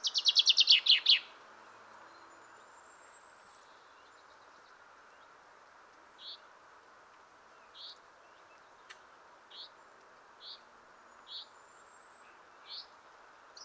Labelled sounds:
Common Chaffinch (Fringilla coelebs)